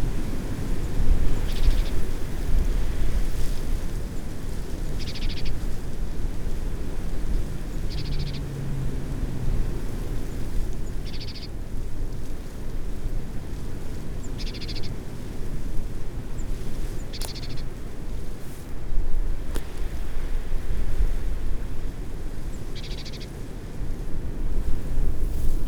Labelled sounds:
Great Tit (Parus major)
- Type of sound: call